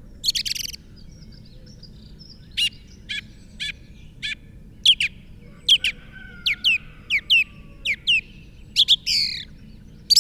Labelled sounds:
Song Thrush (Turdus philomelos)
- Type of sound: song